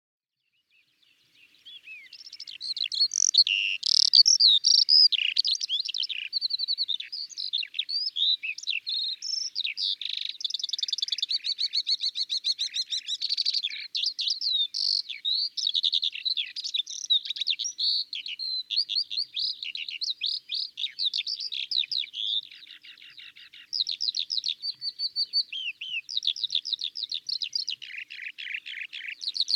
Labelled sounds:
Eurasian Skylark (Alauda arvensis)
- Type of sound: song
- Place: Le Dévoluy, Hautes-Alpes, Provence-Alpes-Côte d'Azur, France
- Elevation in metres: 1000
- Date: 2011-05-17